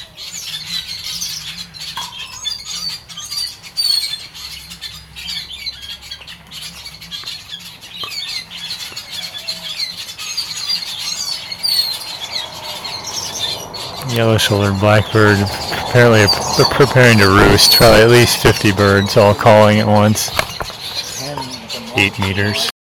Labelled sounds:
Yellow-shouldered Blackbird (Agelaius xanthomus)
- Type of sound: call